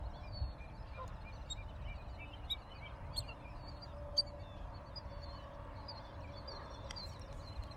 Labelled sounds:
Spotted Sandpiper (Actitis macularius)
- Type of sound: call
- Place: Grosse Pointe (near South Woodslee), Essex County, Ontario, Canada
- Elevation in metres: 190
- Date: 2020-05-25 5:54